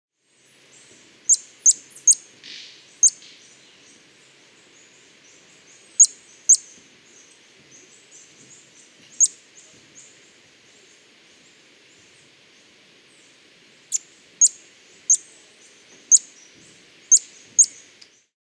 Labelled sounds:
Blue-chested Hummingbird (Polyerata amabilis)
- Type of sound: song
- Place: Panama Rainforest discovery center, Panama
- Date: 2015-02-25 14:00